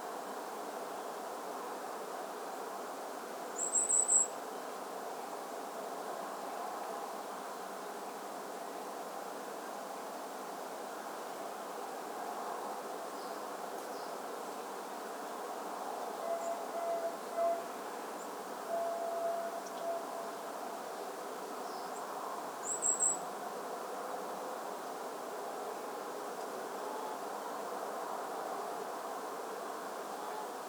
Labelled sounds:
Goldcrest (Regulus regulus)
- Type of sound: call